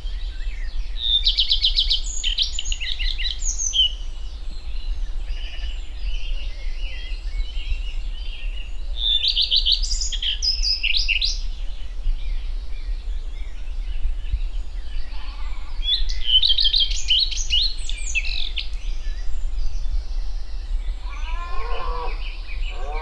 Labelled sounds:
Common Redstart (Phoenicurus phoenicurus)
- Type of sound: song